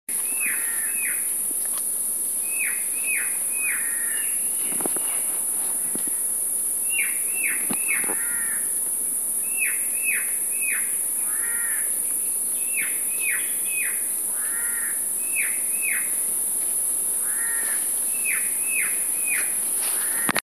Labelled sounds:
Albertine Sooty Boubou (Laniarius holomelas)
- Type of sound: call
- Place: Rubanda, Kabale, Western Region, Uganda
- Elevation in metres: 2300
- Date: 2015-07-13 09:19
- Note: Note that the MP3 file carries in its title a wrong species name due to initial misidentification